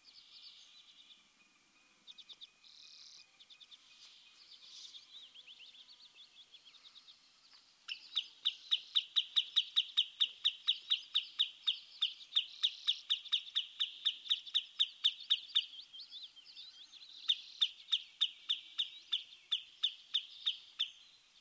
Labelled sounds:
Wood Sandpiper (Tringa glareola)
- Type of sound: Song